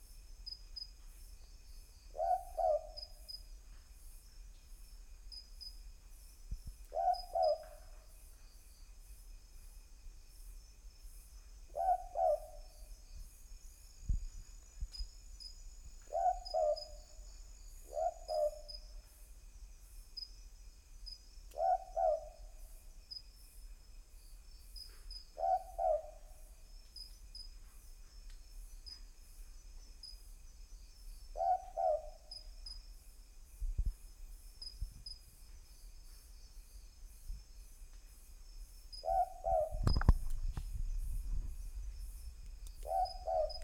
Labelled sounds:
Australian Boobook (Ninox boobook)
- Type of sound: song
- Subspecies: cinnamomina
- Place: Babar, inland from Tepa, Maluku, Indonesia
- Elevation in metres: 50
- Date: 2009-08-25 20:00